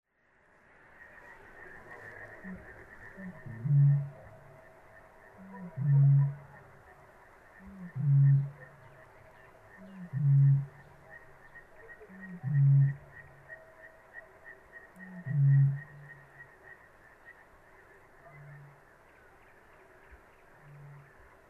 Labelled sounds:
Eurasian Bittern (Botaurus stellaris)
- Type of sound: song
- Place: Dojlidy Ponds, Białystok, Podlaskie Voivodeship, Poland
- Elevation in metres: 140
- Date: 2016-05-02 21:00
- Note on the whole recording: habitat: reed bed in fish ponds